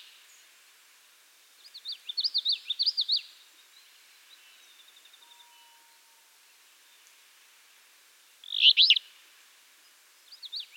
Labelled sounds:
Alder Flycatcher (Empidonax alnorum)
- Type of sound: song